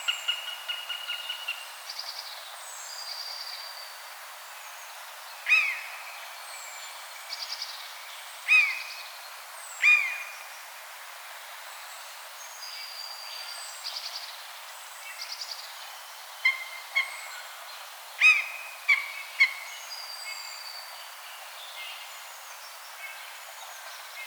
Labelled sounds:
Northern Goshawk (Accipiter gentilis)